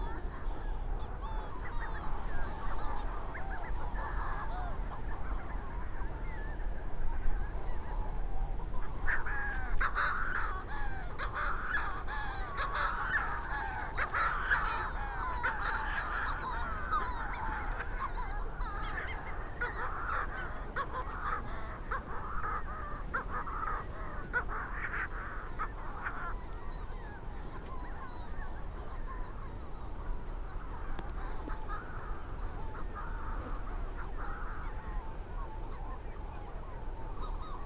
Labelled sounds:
Manx Shearwater (Puffinus puffinus)